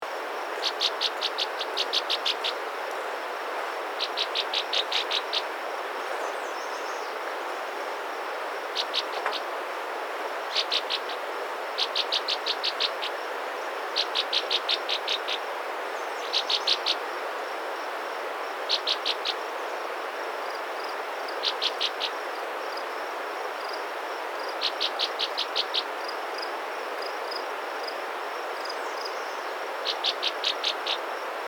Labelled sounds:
Northern Rough-winged Swallow (Stelgidopteryx serripennis)
- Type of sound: call
- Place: Waterton Canyon, Jefferson Co., Colorado, United States
- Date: 2008-05-24 12:00
- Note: calls from a bird near a nesting colony; lots of water noise from the South Platte River in the background